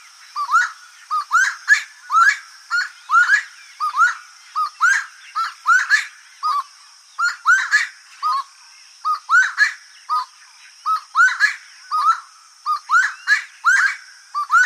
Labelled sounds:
Slaty-breasted Wood Rail (Aramides saracura)
- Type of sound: song